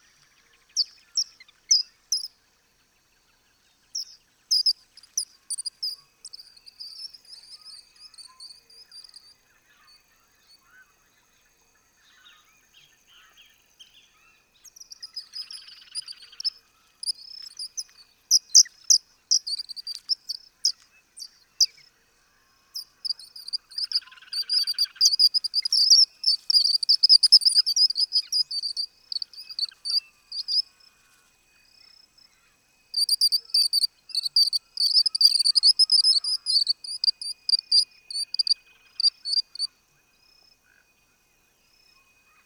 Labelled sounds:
White-rumped Sandpiper (Calidris fuscicollis)
- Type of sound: call